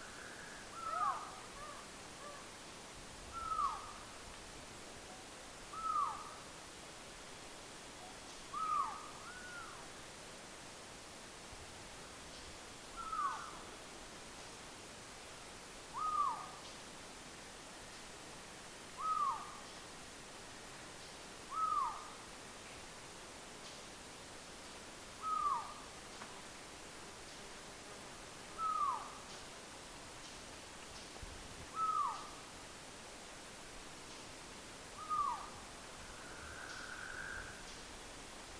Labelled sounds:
Bar-tailed Trogon (Apaloderma vittatum)
- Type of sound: call